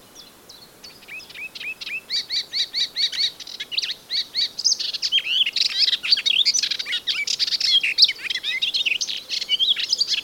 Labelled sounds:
Melodious Warbler (Hippolais polyglotta)
- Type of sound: song